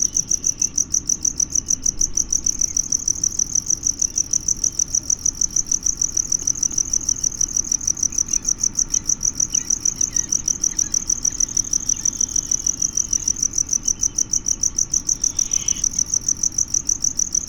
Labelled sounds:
Indian House Cricket (Gryllodes sigillatus)